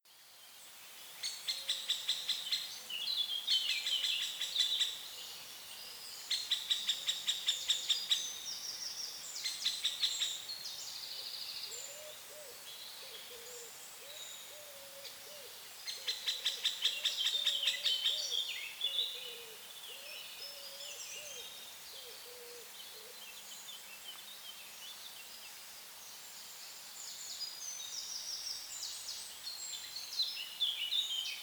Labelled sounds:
Middle Spotted Woodpecker (Dendrocoptes medius)
- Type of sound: call
- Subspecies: medius
- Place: Marais de la Versoix, Grilly, Ain, France
- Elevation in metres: 460
- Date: 2014-06-07 09:30